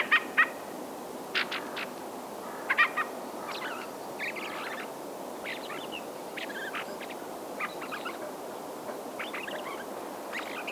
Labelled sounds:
Fieldfare (Turdus pilaris)
- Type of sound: song